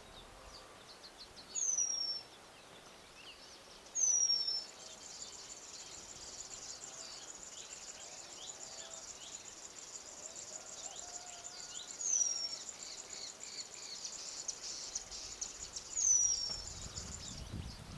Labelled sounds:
Eurasian Penduline Tit (Remiz pendulinus)
- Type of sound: call-song